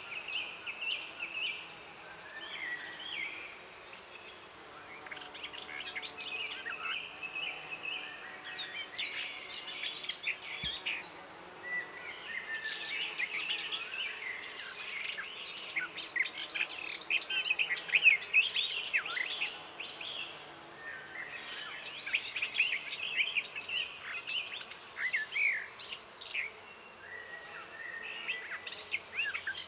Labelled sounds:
Garden Warbler (Sylvia borin)
- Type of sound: song